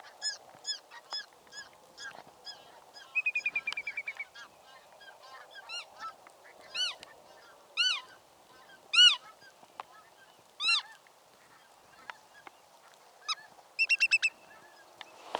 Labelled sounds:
Pink-footed Goose (Anser brachyrhynchus)
- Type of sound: alarm call
- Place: Eastern Region, Iceland
- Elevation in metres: 440
- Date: 2018-08-02 09:00